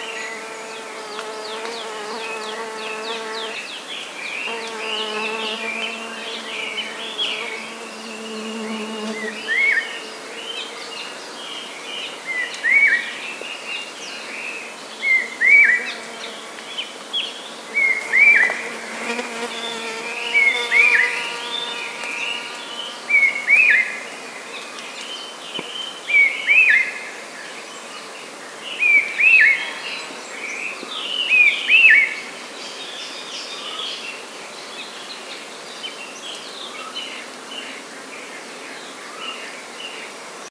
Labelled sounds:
Large Hawk-Cuckoo (Hierococcyx sparverioides)
- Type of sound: song